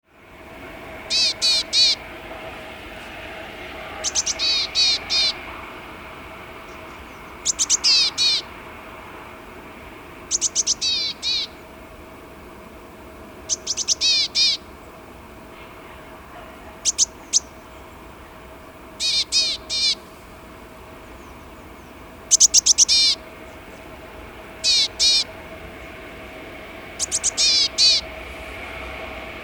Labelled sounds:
Willow Tit (Poecile montanus)
- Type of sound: call
- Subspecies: kleinschmidti
- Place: Carlecotes Ponds, South Yorkshire, England, United Kingdom
- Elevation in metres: 340
- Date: 2021-02-01 09:10